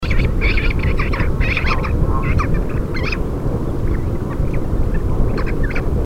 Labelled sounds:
Ruff (Calidris pugnax)
- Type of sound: call
- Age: juvenile
- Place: Jamnagar, Gujarat, India
- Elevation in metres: 0
- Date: 2013-02-13 04:30
- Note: more then 1000 bird rest on creek flate